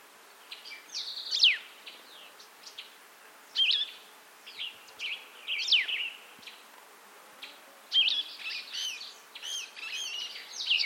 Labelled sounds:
Plumbeous Vireo (Vireo plumbeus)
- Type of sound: song
- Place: FR 42B, East Turkey Creek Rd, Chiricahuas, Cochise County, Arizona, United States
- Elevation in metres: 1900
- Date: 2013-05-04 06:30